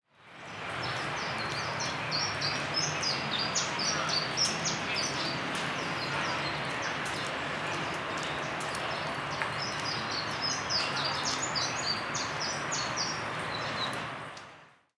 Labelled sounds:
Mountain Chiffchaff (Phylloscopus sindianus)
- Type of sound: song
- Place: Park-e Shahr, Tehran, Tehran Province, Iran
- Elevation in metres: 1200
- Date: 2022-04-17 08:25
- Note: I first thought this was a tristis, but as Dorna Mojab pointed out on ebird, it doesn't quite right... High-pass filtered. zf8 + Smart Mini Pluggy Primo em272